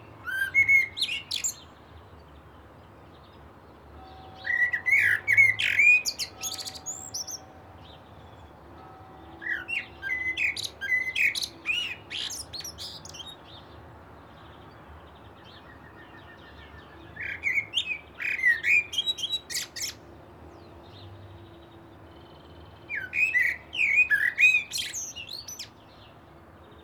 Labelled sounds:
Common Blackbird (Turdus merula)